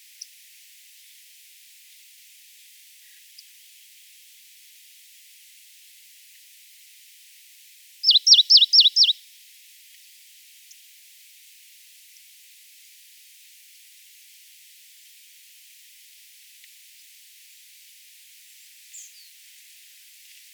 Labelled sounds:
Dusky Warbler (Phylloscopus fuscatus)
- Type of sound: song